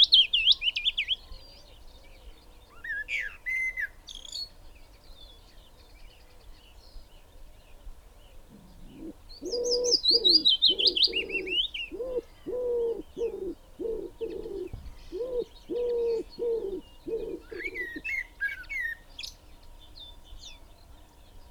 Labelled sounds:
Willow Warbler (Phylloscopus trochilus)
- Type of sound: song